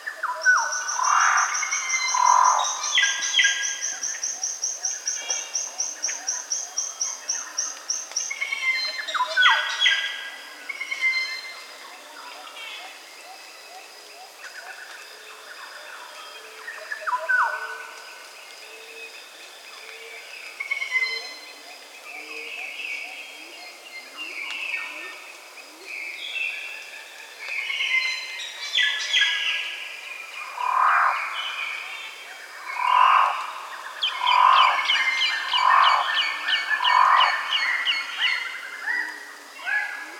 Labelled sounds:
Growling Riflebird (Ptiloris intercedens)
- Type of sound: song